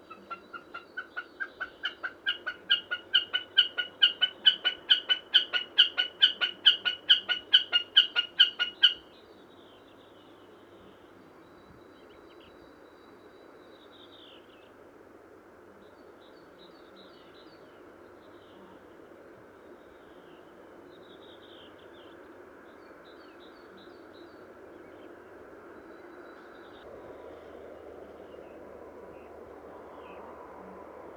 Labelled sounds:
Common Snipe (Gallinago gallinago)